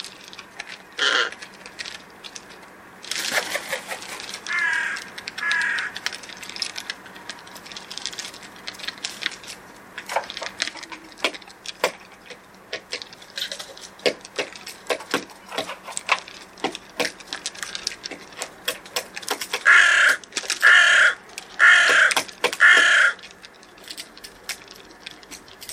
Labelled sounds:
Hooded Crow (Corvus cornix)